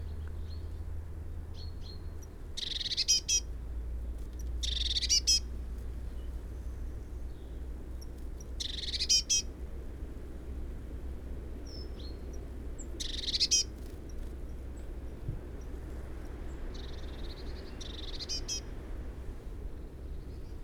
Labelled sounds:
Eurasian Blue Tit (Cyanistes caeruleus)
- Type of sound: call
- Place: Ryedale District (near West Lutton), North Yorkshire, England, United Kingdom
- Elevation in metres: 90
- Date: 2016-01-28 07:56